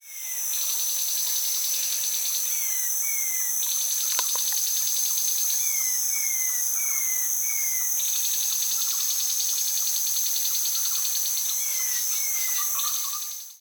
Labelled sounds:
Short-tailed Babbler (Pellorneum malaccense)
- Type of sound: song
- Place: Seribu Riam, Murung Raya, Central Kalimantan, Indonesia
- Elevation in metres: 850
- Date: 2014-02-02 15:00